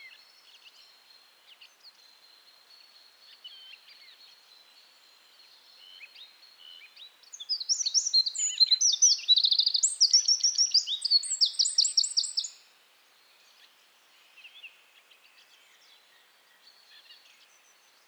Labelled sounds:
Eurasian Wren (Troglodytes troglodytes)
- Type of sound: song